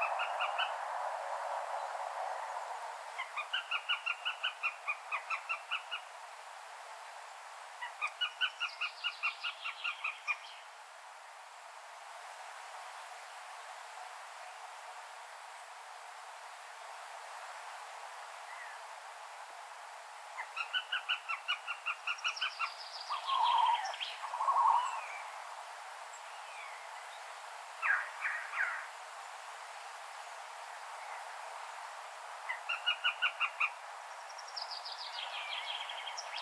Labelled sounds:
Eurasian Jay (Garrulus glandarius)
- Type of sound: call